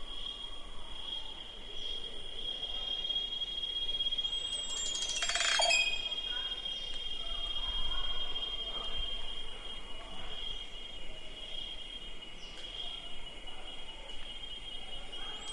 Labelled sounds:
Olive Oropendola (Psarocolius bifasciatus)
- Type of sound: song